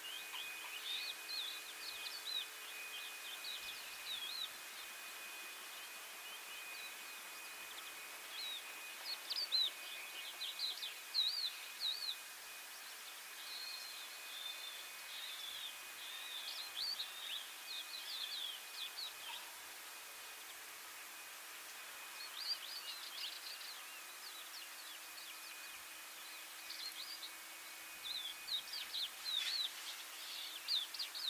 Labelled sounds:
Crested Lark (Galerida cristata)
- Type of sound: song